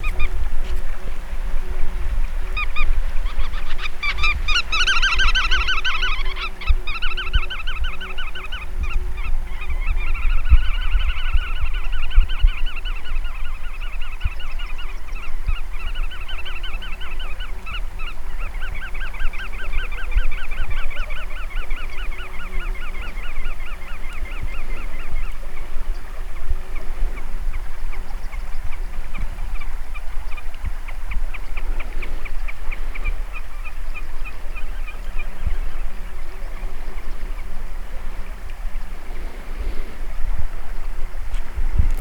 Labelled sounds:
Bar-tailed Godwit (Limosa lapponica)
- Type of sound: flight call
- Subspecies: baueri
- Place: Allen Creek, United States
- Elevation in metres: 300
- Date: 2011-06-06 22:38
- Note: Five individuals in flight together